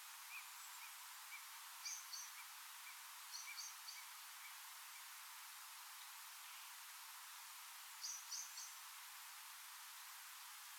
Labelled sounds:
Common Blackbird (Turdus merula)